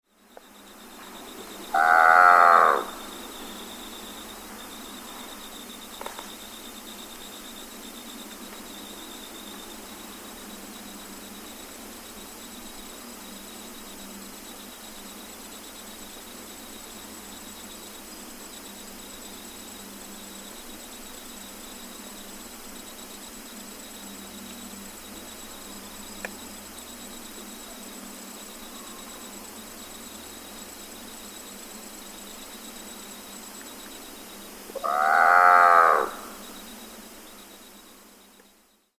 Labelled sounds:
Rusty-barred Owl (Strix hylophila)
- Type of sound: chamado
- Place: Parque Estadual de Intervales, Brazil
- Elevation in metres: 950
- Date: 2019-05-30 05:55